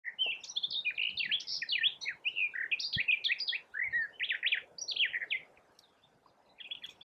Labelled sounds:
Garden Warbler (Sylvia borin)
- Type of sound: song
- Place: Münster-Geschinen, Goms, Wallis, Switzerland
- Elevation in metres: 1300
- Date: 2017-06-13 14:30